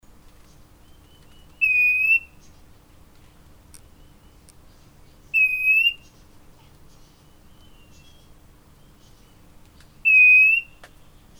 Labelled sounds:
Streaked Wren-Babbler (Gypsophila brevicaudata)
- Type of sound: song
- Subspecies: leucosticta
- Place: Gunung Brinchang, Cameron Highlands, Pahang, Malaysia
- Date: 2010-06-04 7:20
- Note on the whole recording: Obliging pair in understorey next to Telekom Station